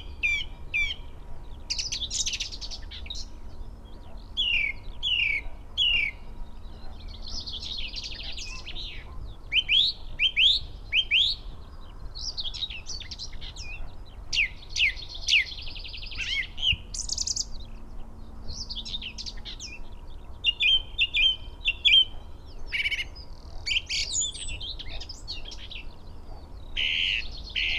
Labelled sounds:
Song Thrush (Turdus philomelos)
- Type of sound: song